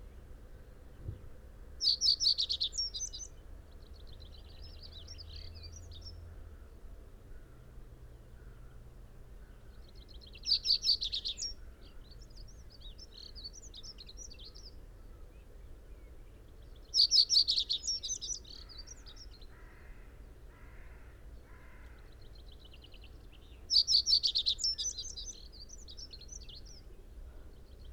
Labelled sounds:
Common Reed Bunting (Emberiza schoeniclus)
- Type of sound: song